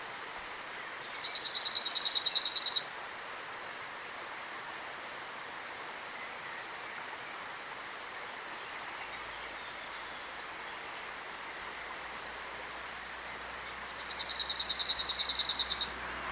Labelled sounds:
Cirl Bunting (Emberiza cirlus)
- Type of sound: song
- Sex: male
- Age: adult
- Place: Trgoviste (near Trgovište), Pčinja District, Vrazji kamen, Serbia
- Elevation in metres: 800
- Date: 2023-06-11 09:00
- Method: in the hand